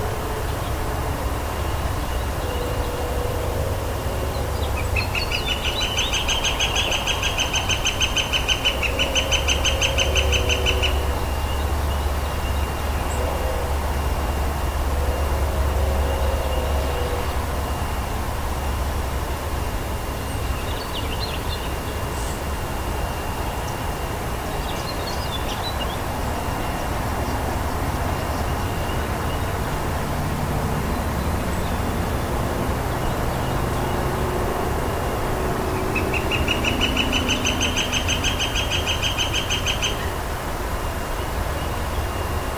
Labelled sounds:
Northern Flicker (Colaptes auratus)
- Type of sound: song